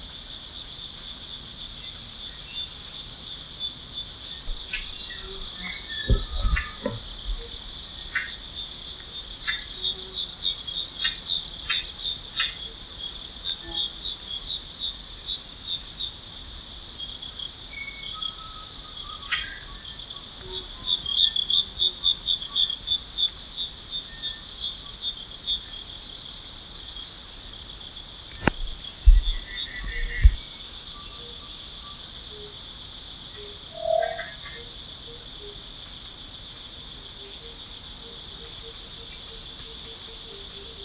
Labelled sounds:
Braun's Bushshrike (Laniarius brauni)
- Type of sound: call